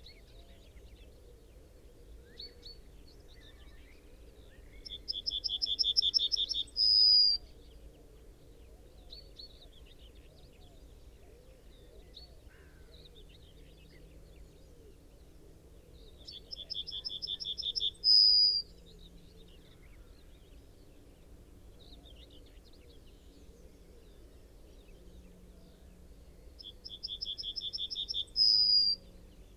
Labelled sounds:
Yellowhammer (Emberiza citrinella)
- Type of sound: song